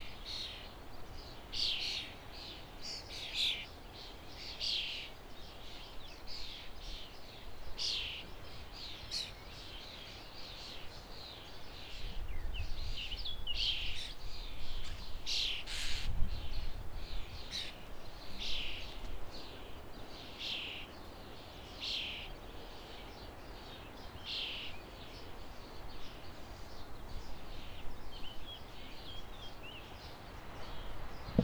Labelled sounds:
Common Starling (Sturnus vulgaris)
- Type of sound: alarm call, call
- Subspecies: granti
- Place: Paul da Pedreira do Cabo Da Praia, Praia da Vitória, Azores, Portugal
- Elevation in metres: 0
- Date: 2023-07-16 17:29